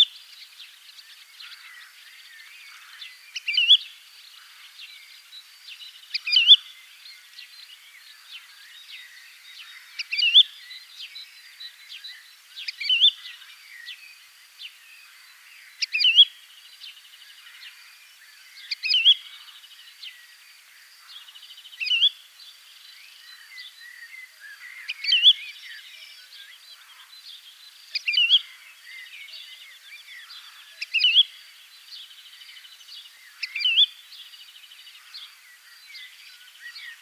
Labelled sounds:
Woodlark (Lullula arborea)
- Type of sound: call